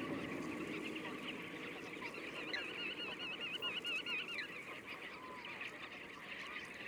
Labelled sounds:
Black-tailed Godwit (Limosa limosa)
- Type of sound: call
- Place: Arrondissement Diksmuide (near Diksmuide), West-Vlaanderen, Vlaams Gewest, Belgium
- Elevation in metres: 0
- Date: 2024-03-04 13:45